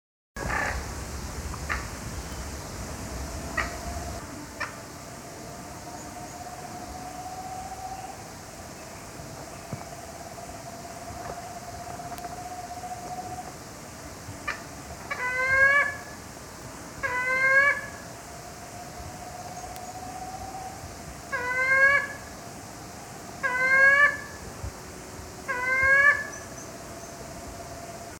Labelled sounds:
Hooded Mountain Toucan (Andigena cucullata)
- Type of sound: call
- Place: Cochabamba: 1 km NE Saila Pata, Ayopaya range, Bolivia
- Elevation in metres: 3200
- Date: 1997-10-13 07:20